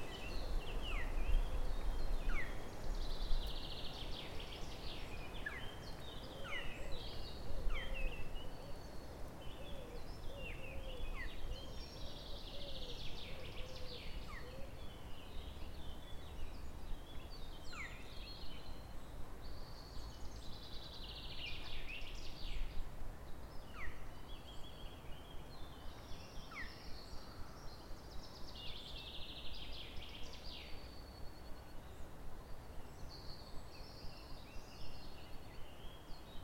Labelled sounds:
Black Woodpecker (Dryocopus martius)